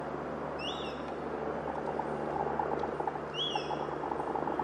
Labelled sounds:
White Hawk (Pseudastur albicollis)
- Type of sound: song
- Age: adult
- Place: Núcleo da VALE - Carajás, Parauapebas-PA, Pará, Brazil
- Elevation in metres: 650
- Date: 2023-09-06 11:15
- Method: in the hand